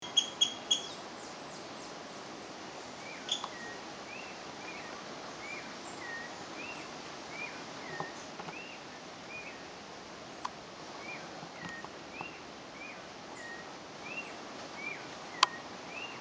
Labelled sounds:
Scale-crested Pygmy Tyrant (Lophotriccus pileatus)
- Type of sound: song
- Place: DMI Cuchilla del san juan, Apia risaralda, Colombia
- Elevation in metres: 1900
- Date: 2013-05-23 14:00